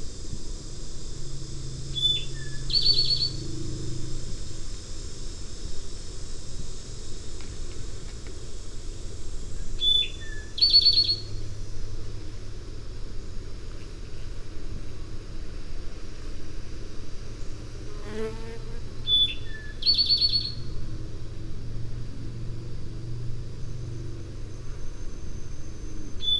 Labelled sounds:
Eastern Towhee (Pipilo erythrophthalmus)
- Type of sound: song